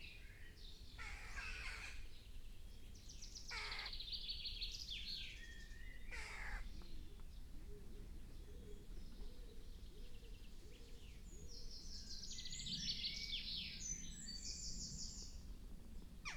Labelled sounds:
Western Jackdaw (Coloeus monedula)
- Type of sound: call